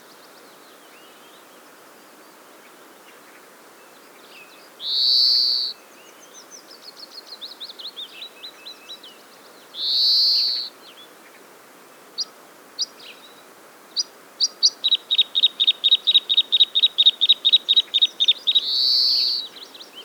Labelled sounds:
Bluethroat (Luscinia svecica)
- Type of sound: song